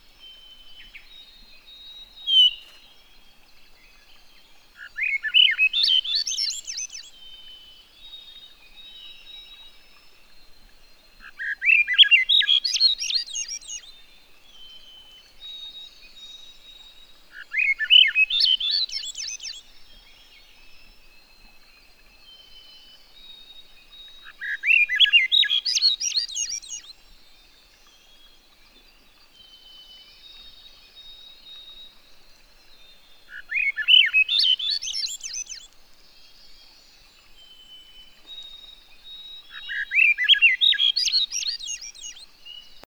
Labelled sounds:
Swainson's Thrush (Catharus ustulatus)
- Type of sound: song